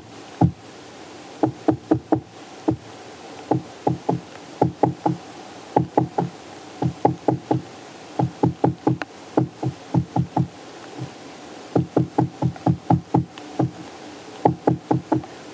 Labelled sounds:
Black Woodpecker (Dryocopus martius)
- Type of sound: drumming